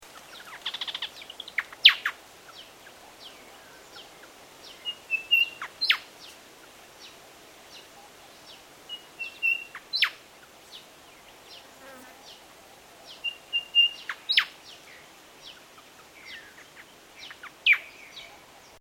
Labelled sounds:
Buff-sided Robin (Poecilodryas cerviniventris)
- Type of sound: call
- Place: Escott Station, near Burketown, Qld, Australia
- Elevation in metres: 9
- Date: 1993-07-27 09:43
- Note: staccato and piping calls, dawn